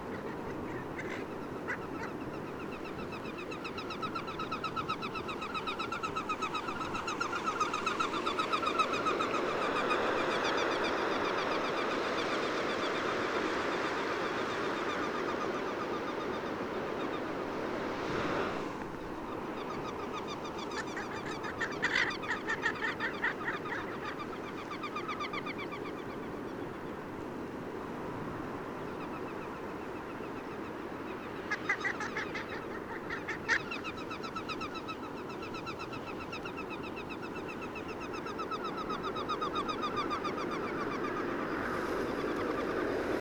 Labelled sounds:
Barrow's Goldeneye (Bucephala islandica)
- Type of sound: call